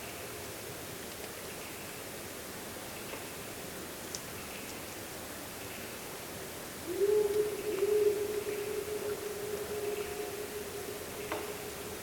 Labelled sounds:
Powerful Owl (Ninox strenua)
- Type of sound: song